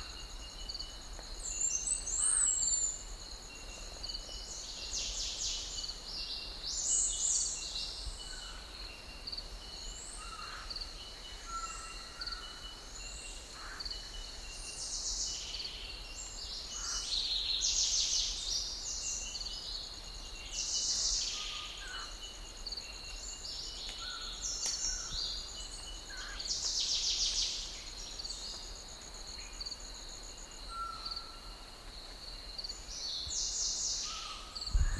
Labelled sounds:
Sao Tome Scops Owl (Otus hartlaubi)
- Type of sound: song